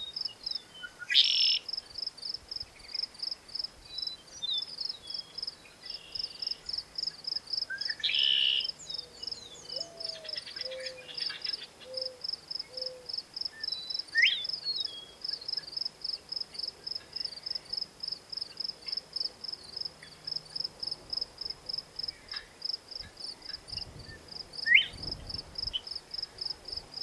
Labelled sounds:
Northern Bobwhite (Colinus virginianus)
- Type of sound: song